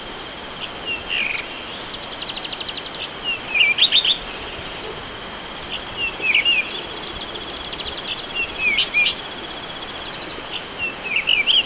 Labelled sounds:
Cape Robin-Chat (Cossypha caffra)